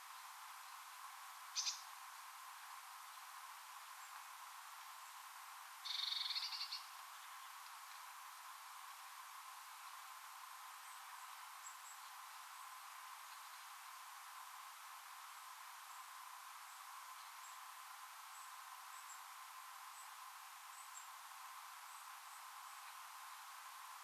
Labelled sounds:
Eurasian Blue Tit (Cyanistes caeruleus)
- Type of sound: alarm